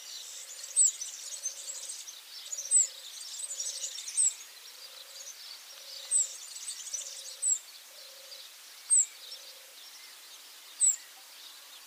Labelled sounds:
Rock Bunting (Emberiza cia)
- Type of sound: alarm call